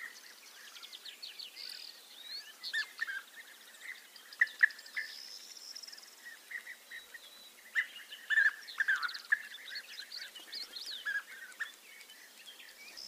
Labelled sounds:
European Bee-eater (Merops apiaster)